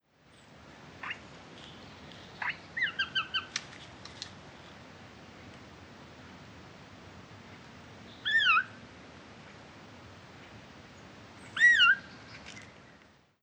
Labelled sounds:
Siberian Jay (Perisoreus infaustus)
- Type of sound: call
- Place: Stor-Bränntjärnmyran, Vindeln Municipality, Västerbottens län, Sweden
- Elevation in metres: 220
- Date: 2021-10-06 15:00